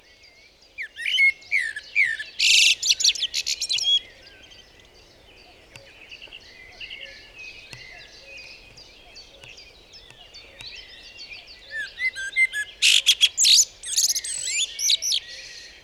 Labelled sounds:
Common Blackbird (Turdus merula)
- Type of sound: song
- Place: Dithmarschen (near Heide), Schleswig-Holstein, Germany
- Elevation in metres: 0
- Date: 2019-06-05 17:00